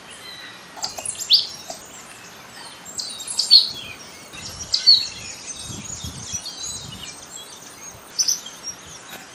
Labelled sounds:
White-lored Euphonia (Euphonia chrysopasta)
- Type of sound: song
- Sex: male
- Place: Manaus, Amazonas, Brazil
- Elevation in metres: 110
- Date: 2019-08-04 16:20